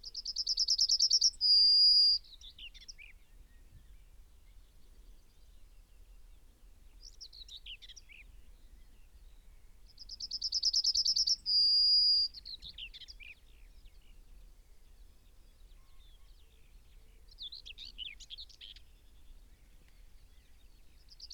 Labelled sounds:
Yellowhammer (Emberiza citrinella)
- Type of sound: song